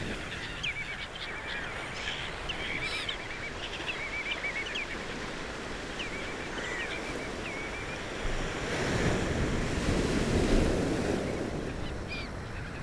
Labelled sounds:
Black-headed Gull (Chroicocephalus ridibundus)